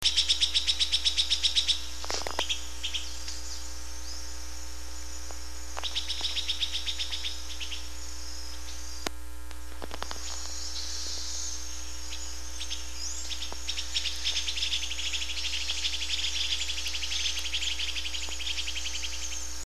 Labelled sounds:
Forbes's Blackbird (Anumara forbesi)
- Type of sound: call, song
- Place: Mata do Estado, São Vicente Férrer, Pernambuco, Brazil
- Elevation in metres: 547
- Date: 2009-09-28 16:43